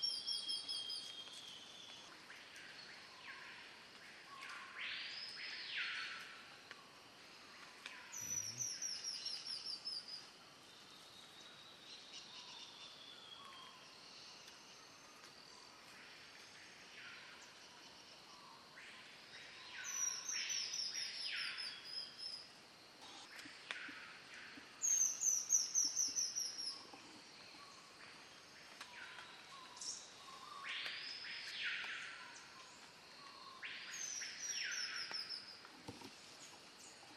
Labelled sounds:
White-eyed Stipplethroat (Epinecrophylla leucophthalma)